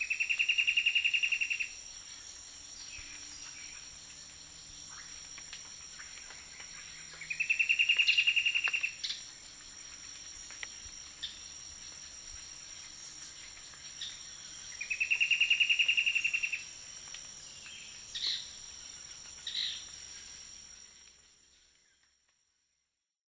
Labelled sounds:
Dusky Antbird (Cercomacroides tyrannina)
- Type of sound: song